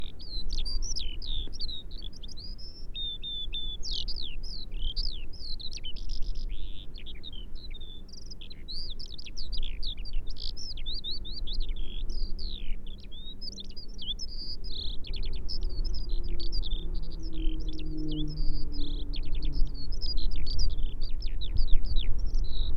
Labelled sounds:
Eurasian Skylark (Alauda arvensis)
- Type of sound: song
- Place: Ryedale District (near West Lutton), North Yorkshire, England, United Kingdom
- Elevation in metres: 100
- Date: 2016-04-06 07:51
- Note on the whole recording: Skylark song ... not filtered ... parabolic ...windy ... background noise